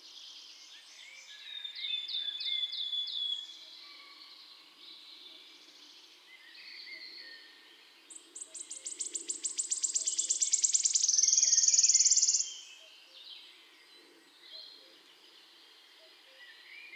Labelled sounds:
Wood Warbler (Phylloscopus sibilatrix)
- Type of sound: song